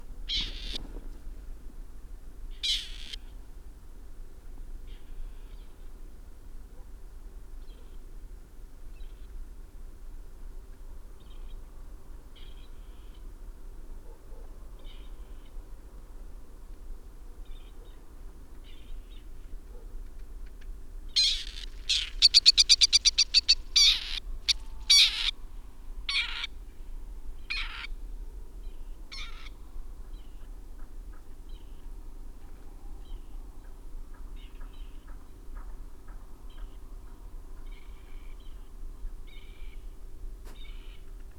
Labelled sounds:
Grey Partridge (Perdix perdix)
- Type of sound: call, flight call
- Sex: male
- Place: Ryedale District (near Helperthorpe), North Yorkshire, England, United Kingdom
- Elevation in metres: 80
- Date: 2012-02-07 16:55
- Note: Grey partridge calling ... unfiltered ... parabolic reflector